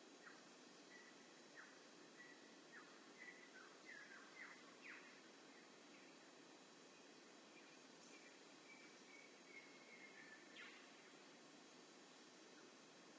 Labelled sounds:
Black-chinned Whistler (Pachycephala mentalis)
- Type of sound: song